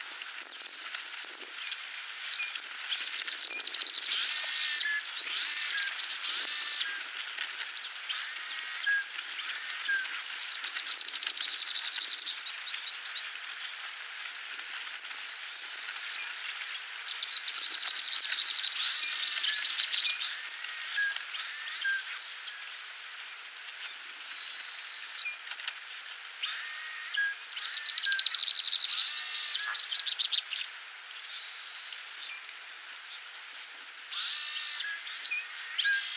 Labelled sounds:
Greenish Yellow Finch (Sicalis olivascens)
- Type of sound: song